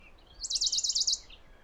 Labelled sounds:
Western Bonelli's Warbler (Phylloscopus bonelli)
- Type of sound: song
- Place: Christiansø, Ertholmene, Capital Region of Denmark, Denmark
- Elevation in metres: 10
- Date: 2023-05-29 06:00